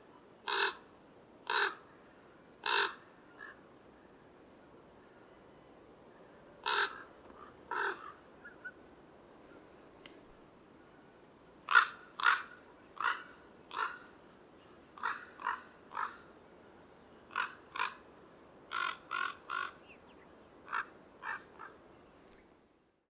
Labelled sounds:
Northern Raven (Corvus corax)